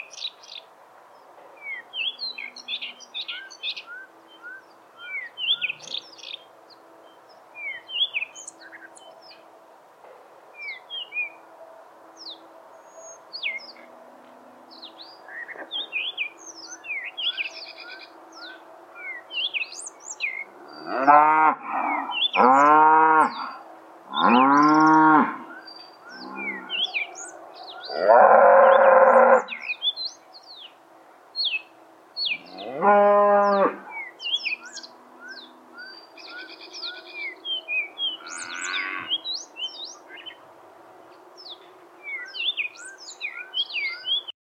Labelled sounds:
Cape Robin-Chat (Cossypha caffra)
- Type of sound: song
- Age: adult
- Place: City of Matlosana (near Klerksdorp), Southern DC, North West, South Africa
- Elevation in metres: 1400
- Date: 2021-10-10 06:00
- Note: Melodious call of Robin-chat with much interference. At windmill surrounded by thick stand of thorn trees